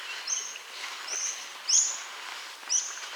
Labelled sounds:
Water Pipit (Anthus spinoletta)
- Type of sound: alarm call, flight call
- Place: Rogliano, Haute-Corse, Corse, France
- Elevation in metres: 0
- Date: 2019-04-06 07:00